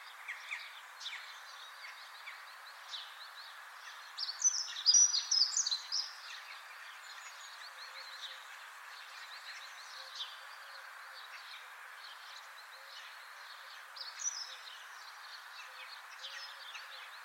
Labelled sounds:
Dunnock (Prunella modularis)
- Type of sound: song